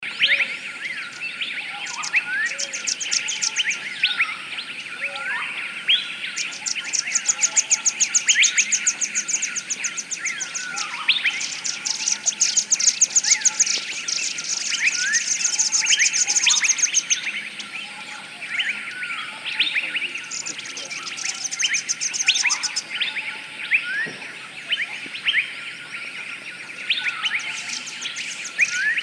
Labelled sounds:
Velvet-fronted Nuthatch (Sitta frontalis)
- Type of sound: call
- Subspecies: frontalis
- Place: Bokor National Park, road up to top, Kampot Province, Cambodia
- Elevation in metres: 750
- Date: 2013-03-02 06:15
- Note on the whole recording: At least four birds in the top of a huge tree, above the adjacent canopy - same birds as on XC157245